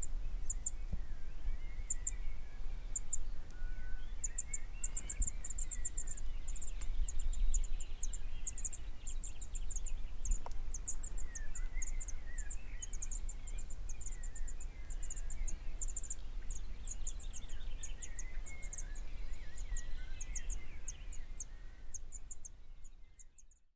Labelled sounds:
Goldcrest (Regulus regulus)
- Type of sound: call